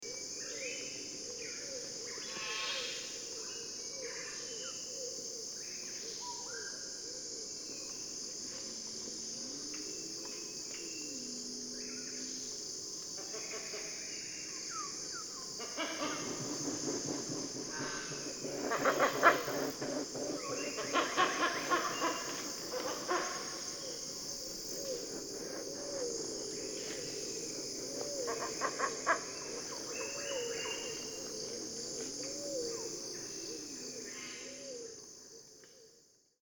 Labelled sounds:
Blyth's Hornbill (Rhyticeros plicatus)
- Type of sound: call
- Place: Waigeo, Raja Ampat Islands, West Papua, Indonesia
- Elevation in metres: 750
- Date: 2014-12-27 09:40